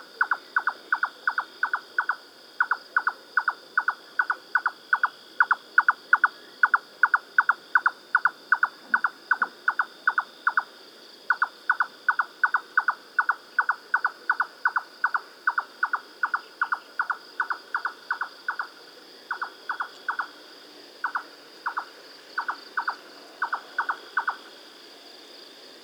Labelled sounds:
Red-necked Nightjar (Caprimulgus ruficollis)
- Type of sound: song